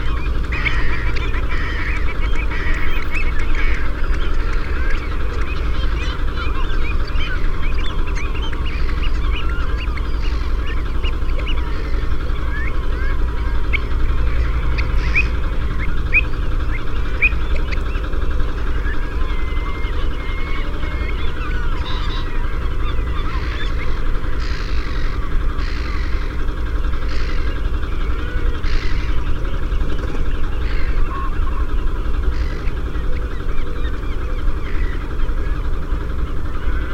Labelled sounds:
Pied Avocet (Recurvirostra avosetta)
- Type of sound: alarm call